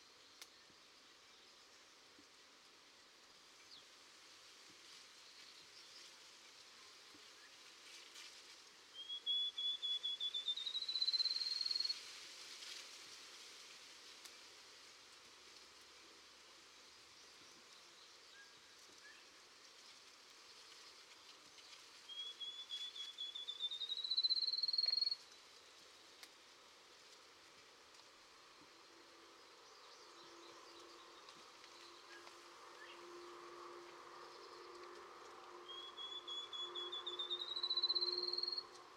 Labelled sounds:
Field Sparrow (Spizella pusilla)
- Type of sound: song